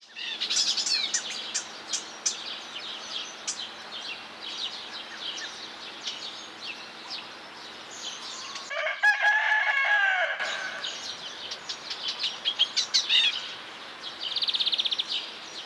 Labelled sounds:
Western Olivaceous Warbler (Iduna opaca)
- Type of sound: call, song
- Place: Bizerte, Bizerte North, Gouvernorat de Bizerte, Tunisia
- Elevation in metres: 10
- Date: 2015-05-12 05:30
- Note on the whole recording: In olive and fruit trees. Domestic fowl's saturated calls egalised at -12 dB, overall 1000Hz-6dB high-pass filter